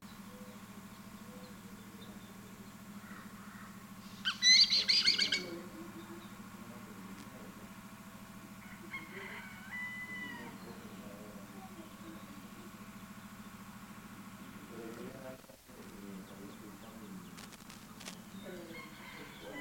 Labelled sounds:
Black-bellied Whistling Duck (Dendrocygna autumnalis)